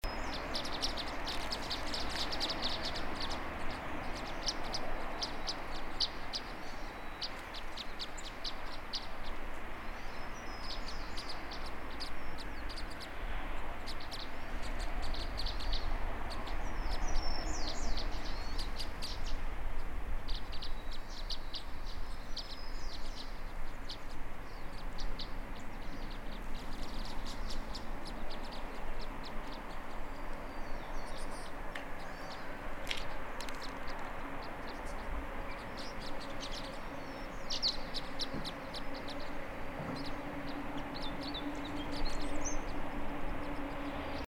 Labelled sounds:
Red Crossbill (Loxia curvirostra)
- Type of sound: call
- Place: Camas Hill, Metchosin, Vancouver Island, BC, Canada
- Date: 2013-04-25 10:06